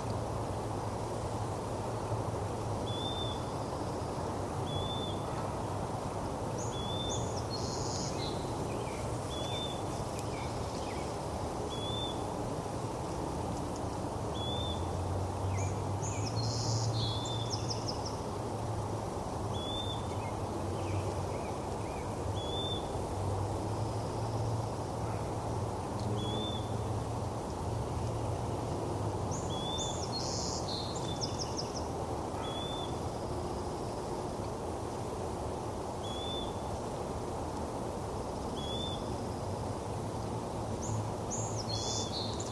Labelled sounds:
Western Wood Pewee (Contopus sordidulus)
- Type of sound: winter call